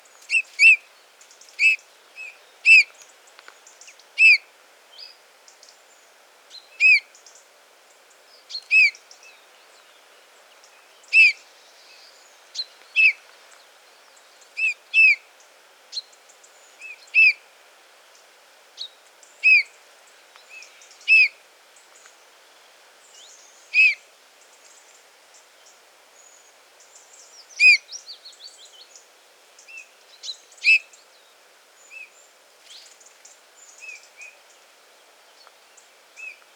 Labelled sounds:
Eurasian Bullfinch (Pyrrhula pyrrhula)
- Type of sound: call
- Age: adult
- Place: Freudenstadt (near Baiersbronn), Karlsruhe, Baden-Württemberg, Germany
- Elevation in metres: 1000
- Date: 2020-07-13 06:45
- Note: Calls from 2 birds